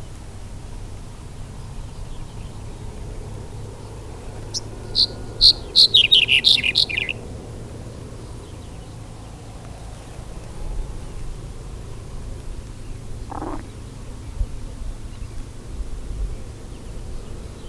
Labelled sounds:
Red-headed Bunting (Emberiza bruniceps)
- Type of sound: song